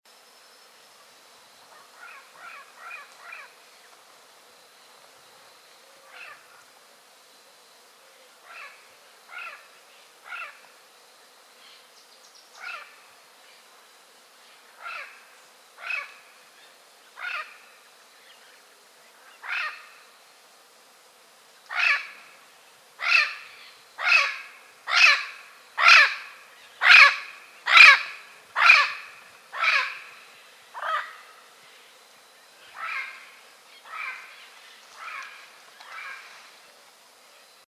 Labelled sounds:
Turquoise-fronted Amazon (Amazona aestiva)
- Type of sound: flight call
- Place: Rio Sucuriú, Três Lagoas, Mato Grosso do Sul, Brazil
- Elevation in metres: 290
- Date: 2019-07-22 6:43
- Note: DCB 762-15f